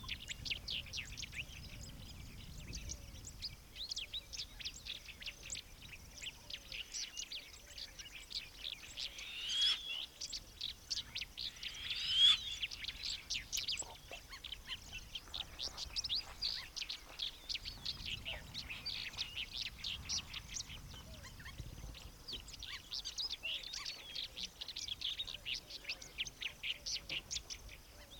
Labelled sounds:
White-tailed Lark (Mirafra albicauda)
- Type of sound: song
- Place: Queen Elizabeth National Park, Kasese, Western Region, Uganda
- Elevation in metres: 950
- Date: 2014-09-04 08:55